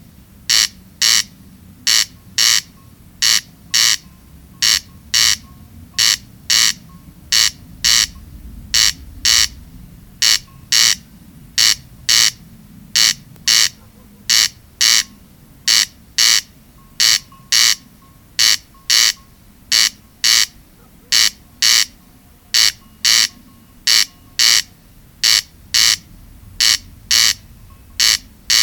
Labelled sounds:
Corn Crake (Crex crex)
- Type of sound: song